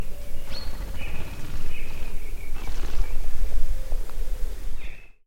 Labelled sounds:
Hazel Grouse (Tetrastes bonasia)
- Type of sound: wing beats
- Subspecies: styriacus
- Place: Le Chenit, Jura-Nord vaudois District, Vaud, Switzerland
- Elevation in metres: 1100
- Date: 2014-03-29 17:30